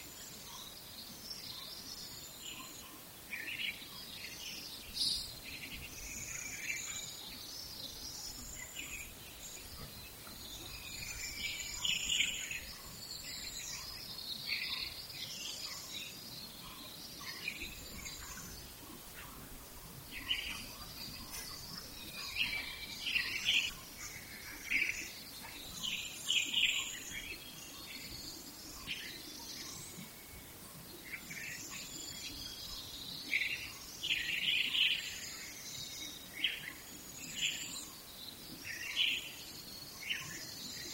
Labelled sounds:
Siberian Thrush (Geokichla sibirica)